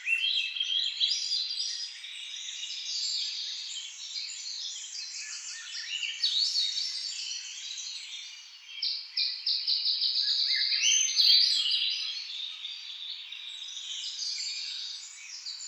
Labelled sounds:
Swainson's Thrush (Catharus ustulatus)
- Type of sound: song